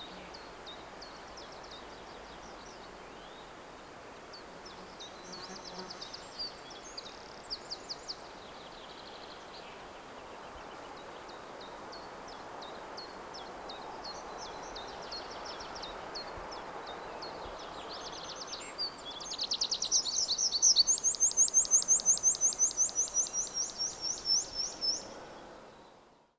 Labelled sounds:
Tree Pipit (Anthus trivialis)
- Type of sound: song